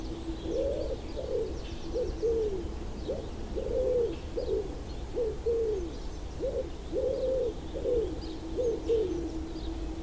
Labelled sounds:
Common Wood Pigeon (Columba palumbus)
- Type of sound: call
- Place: Linden, Cuijk, Noord-Brabant, Netherlands
- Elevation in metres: 10
- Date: 2021-04-30 06:48